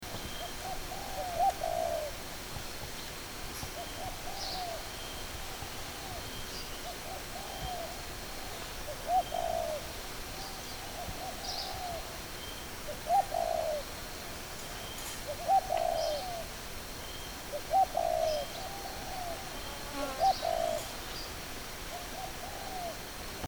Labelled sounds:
Spotted Dove (Spilopelia chinensis)
- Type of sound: song
- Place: Cambodia Andong Bor Community Forest, Oddar Meanchey Province, Cambodia
- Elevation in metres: 60
- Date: 2010-11-07 07:00